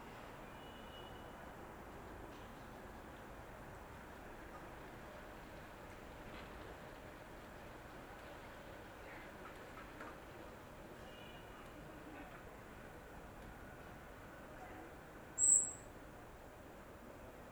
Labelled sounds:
Grey-backed Thrush (Turdus hortulorum)
- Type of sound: call